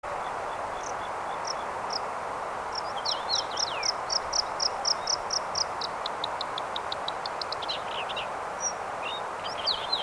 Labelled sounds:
Bluethroat (Luscinia svecica)
- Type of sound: song
- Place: Momskiy Natsional'nyy Ulus, Sakha Republic, Russian Federation
- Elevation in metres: 1200
- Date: 2021-06-28 08:00